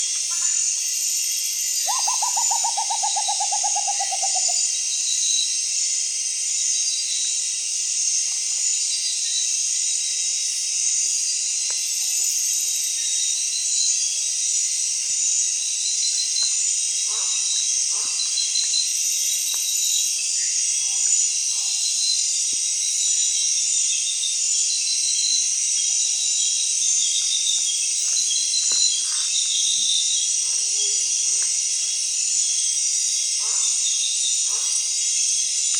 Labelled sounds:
Rufous Potoo (Nyctibius bracteatus)
- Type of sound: song
- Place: Reserva Natural Palmarí, Rio Javarí, AM, Brazil
- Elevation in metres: 80
- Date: 2020-09-28 20:00